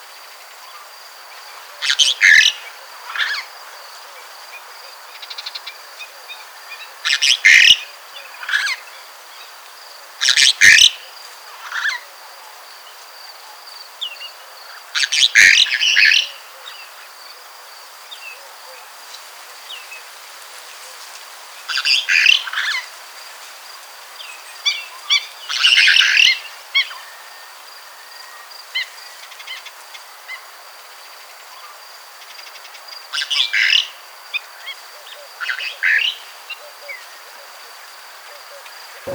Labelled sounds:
Long-tailed Glossy Starling (Lamprotornis caudatus)
- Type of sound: song